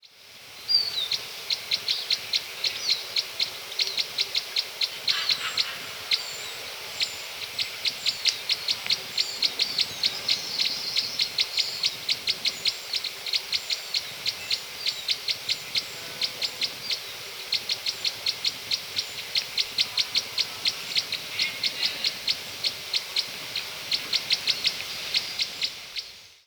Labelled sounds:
Red Crossbill (Loxia curvirostra)
- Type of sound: call
- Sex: female, male
- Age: adult, juvenile
- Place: Brande, Ikast-Brande Municipality, Central Denmark Region, Denmark
- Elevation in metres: 50
- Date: 2022-07-19 14:05
- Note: A small flock of birds resting in top of a beech. Some low frequency noise reduced through EQ